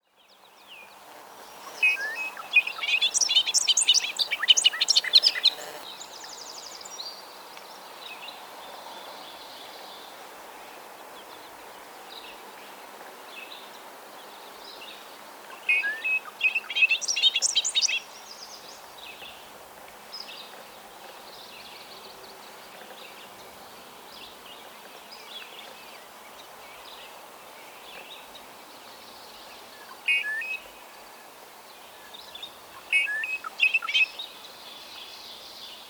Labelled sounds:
Bobolink (Dolichonyx oryzivorus)
- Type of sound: call, song
- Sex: male
- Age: adult
- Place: Foothills Land Conservancy, Franklin Cty, Maine, United States
- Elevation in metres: 180
- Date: 2017-06-09 6:59
- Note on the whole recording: 3 note contact call and song, natural vocalization